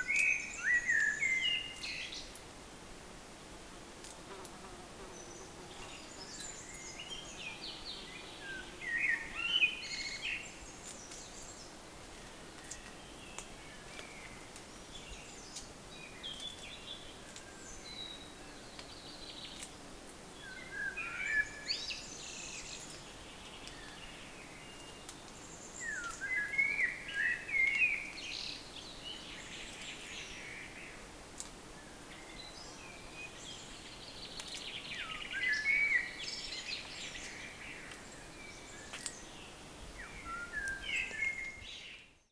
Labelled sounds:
Azores Bullfinch (Pyrrhula murina)
- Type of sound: call